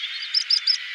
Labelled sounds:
Little Stint (Calidris minuta)
- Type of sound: call
- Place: Vikran, Tromsø, Troms, Norway
- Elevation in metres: 0
- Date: 2014-08-30 17:00
- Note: Birds feeding along the shore with dunlins and ringed plover